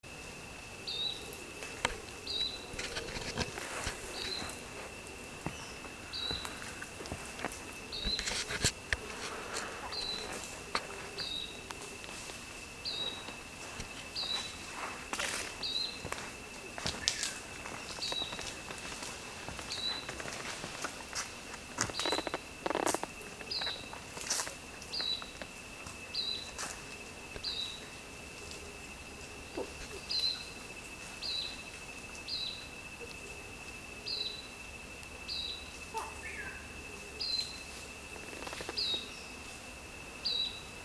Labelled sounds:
Yellow-bellied Flycatcher (Empidonax flaviventris)
- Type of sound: call
- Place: Provincia de Guanacaste, Costa Rica
- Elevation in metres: 280
- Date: 2017-01-16 14:30